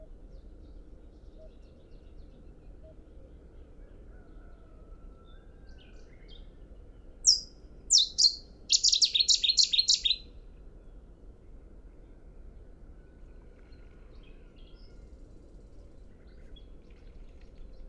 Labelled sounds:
Cetti's Warbler (Cettia cetti)
- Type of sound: song
- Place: Hyères, Var, Provence-Alpes-Côte d'Azur, France
- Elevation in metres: 0
- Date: 2018-04-22 06:30